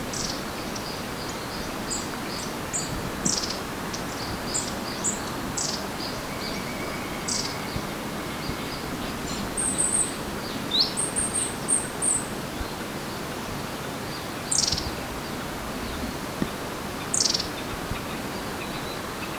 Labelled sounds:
Long-tailed Tit (Aegithalos caudatus)
- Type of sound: call
- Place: Vila Nova de Cacela (near Tavira), Vila Real de Santo António, Faro, Portugal
- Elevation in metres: 0
- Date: 2019-03-11 18:31